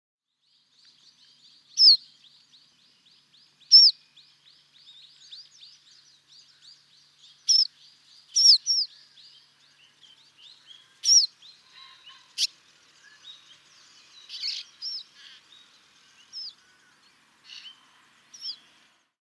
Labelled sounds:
Pacific Swallow (Hirundo tahitica)
- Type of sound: call
- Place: Ishigaki-jima, south-west coast, Japan
- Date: 2015-05-26 9:30